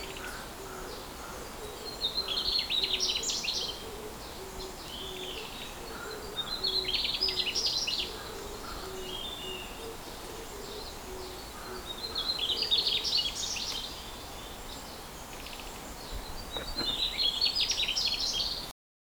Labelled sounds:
Mugimaki Flycatcher (Ficedula mugimaki)
- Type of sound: song